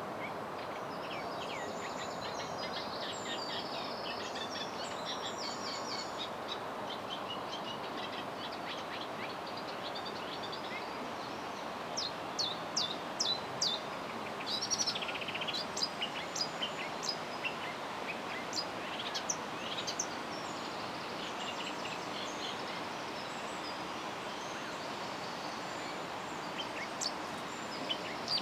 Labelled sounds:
Marsh Warbler (Acrocephalus palustris)
- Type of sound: song